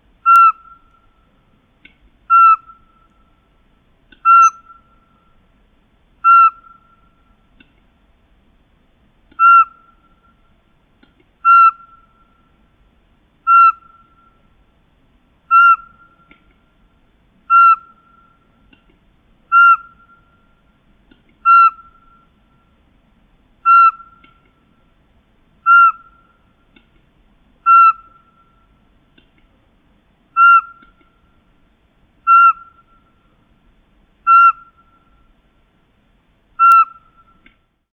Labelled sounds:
Eurasian Pygmy Owl (Glaucidium passerinum)
- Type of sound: song